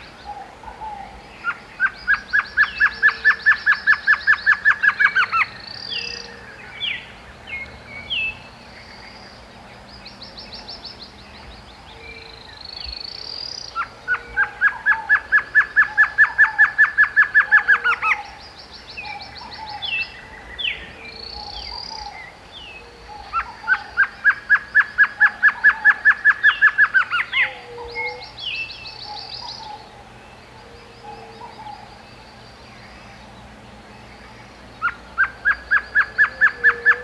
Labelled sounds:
Black-crested Antshrike (Sakesphorus canadensis)
- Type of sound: song